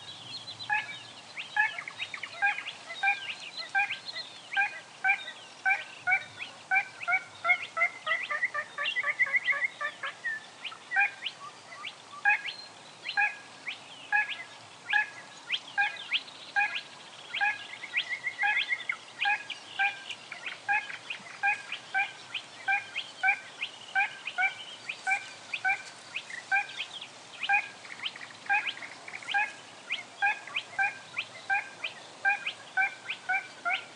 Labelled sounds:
Little Crake (Zapornia parva)
- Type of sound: song